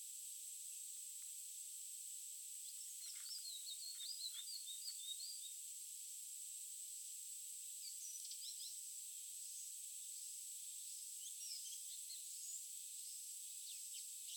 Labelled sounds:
Verditer Flycatcher (Eumyias thalassinus)